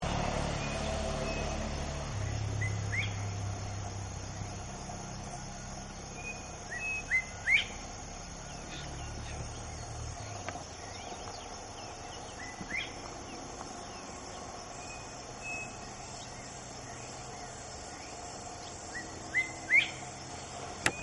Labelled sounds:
Crested Bobwhite (Colinus cristatus)
- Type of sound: song
- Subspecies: leucotis
- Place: Líbano, Tolima, Colombia
- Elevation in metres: 1200
- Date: 2015-05-09 17:30
- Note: Couple vocalizing in a pasture, responding to each other. Roadside, on a dead branches at 1 meter from the ground